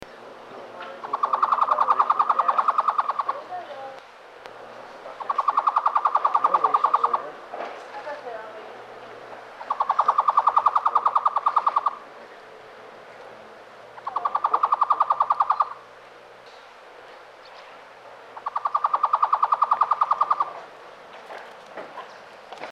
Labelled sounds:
Yellow-throated Honeyeater (Nesoptilotis flavicollis)
- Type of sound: song
- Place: Melaleuca, Southwest NP Tas, Australia
- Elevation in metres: 0
- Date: 2015-10-31 09:59